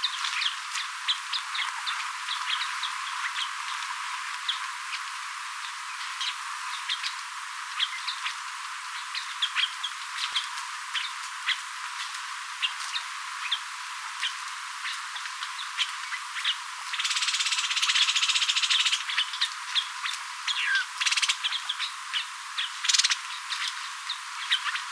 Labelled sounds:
White-breasted Parrotbill (Psittiparus ruficeps)
- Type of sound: call